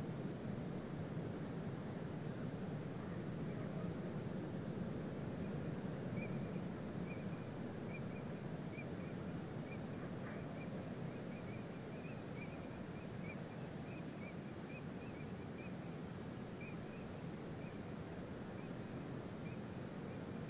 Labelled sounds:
Redwing (Turdus iliacus)
- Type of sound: nocturnal flight call